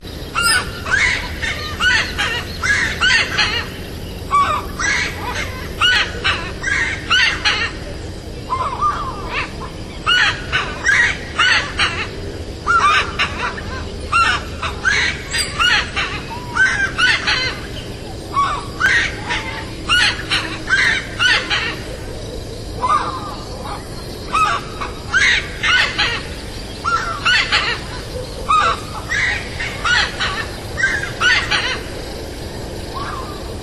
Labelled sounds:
Giant Wood Rail (Aramides ypecaha)
- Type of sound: song
- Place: Puente San Antonio, Uruguay
- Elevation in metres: 10
- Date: 2012-04-10 19:30